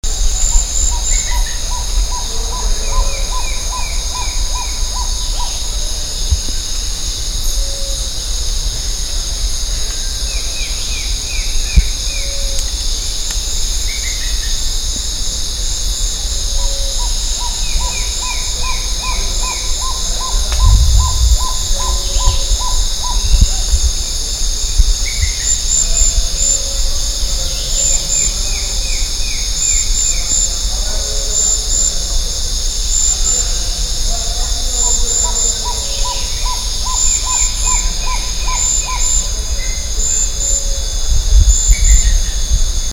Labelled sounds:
Black-tailed Trogon (Trogon melanurus)
- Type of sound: song
- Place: Reckon camp, Nickery river, Bakhuys, Suriname
- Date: 2005-10-21